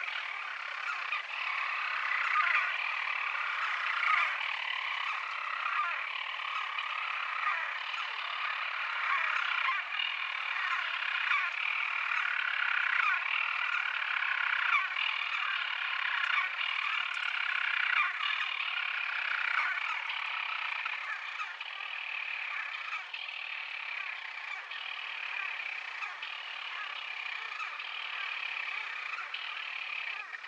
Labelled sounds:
European Storm Petrel (Hydrobates pelagicus)